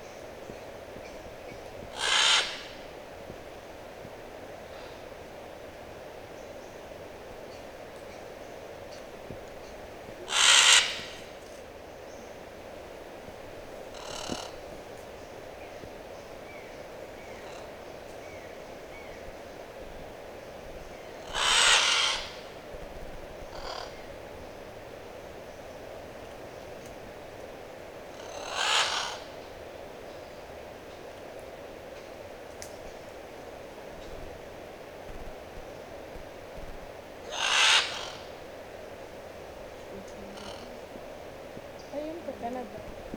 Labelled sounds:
Scarlet Macaw (Ara macao)
- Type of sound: call